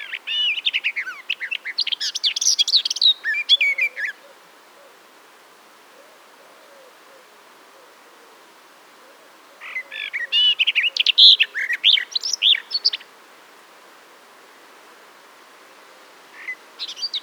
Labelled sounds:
Garden Warbler (Sylvia borin)
- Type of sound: song